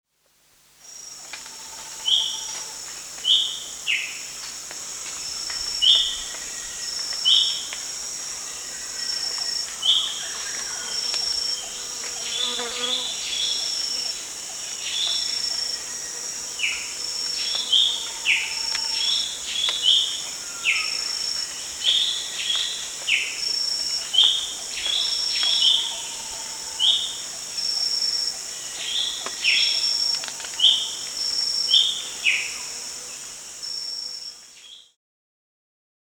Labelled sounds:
Lesser Green Leafbird (Chloropsis cyanopogon)
- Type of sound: song
- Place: Malua Forest Reserve, Sabah, Borneo, Malaysia
- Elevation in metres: 240